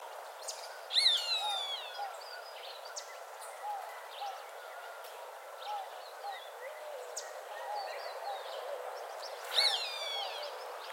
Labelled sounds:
Roadside Hawk (Rupornis magnirostris)
- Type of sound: call
- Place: Guanacaste, Costa Rica
- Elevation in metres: 10
- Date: 2015-03-27 06:30